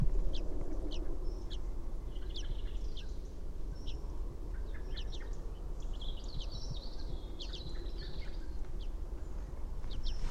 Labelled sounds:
Lesser Redpoll (Acanthis cabaret)
- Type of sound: flight call
- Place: Longford, Longford, County Longford, Ireland
- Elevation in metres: 50
- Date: 2021-11-23 11:00